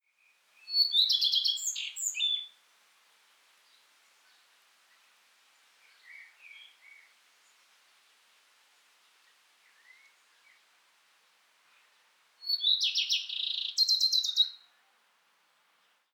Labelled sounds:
Common Redstart (Phoenicurus phoenicurus)
- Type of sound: song
- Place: Kreisfreie Stadt Frankfurt am Main (near Frankfurt am Main), Darmstadt, Hessen, Germany
- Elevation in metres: 100
- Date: 2021-05-20 16:30